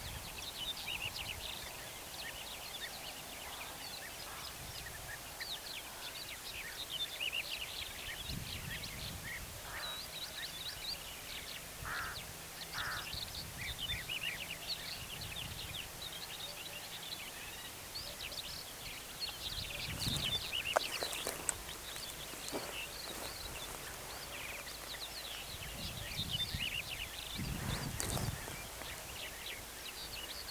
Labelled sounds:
Red-headed Bunting (Emberiza bruniceps)
- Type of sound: song